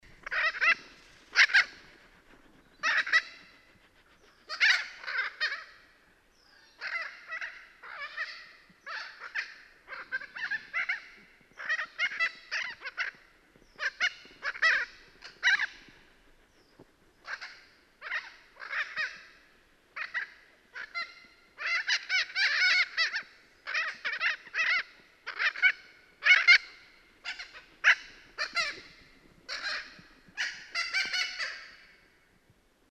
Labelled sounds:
Thick-billed Parrot (Rhynchopsitta pachyrhyncha)
- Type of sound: call
- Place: Cerro Cinco Millas, near Madera, Chihuahua, Mexico
- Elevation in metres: 2600
- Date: 2013-08-10 12:46
- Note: calls of birds at a colony; pair in flight circling locally near nest/colony